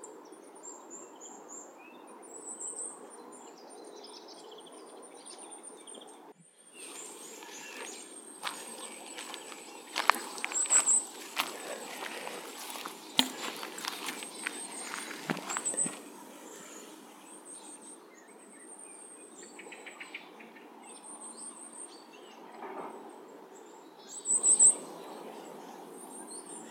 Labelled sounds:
Goldcrest (Regulus regulus)
- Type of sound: call